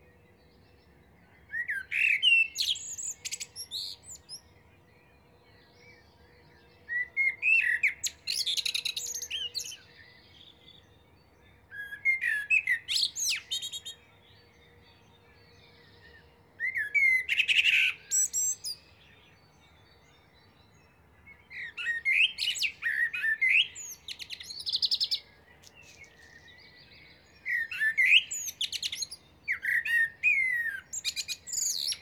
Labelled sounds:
Common Blackbird (Turdus merula)
- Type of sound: song